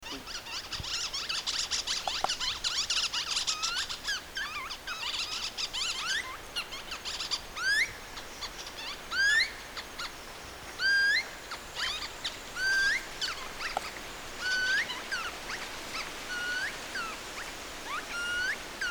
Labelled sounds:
White-rumped Falcon (Polihierax insignis)
- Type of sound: call
- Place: Andong Bor Community Forest, Oddar Meanchey Province, Cambodia
- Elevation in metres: 60
- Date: 2010-11-06 19:00
- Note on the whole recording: two birds calling just as it was getting dark. One carrying a lizard